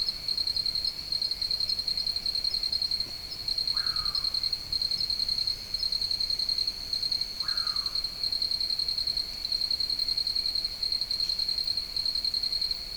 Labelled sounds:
Ocellated Poorwill (Nyctiphrynus ocellatus)
- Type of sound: song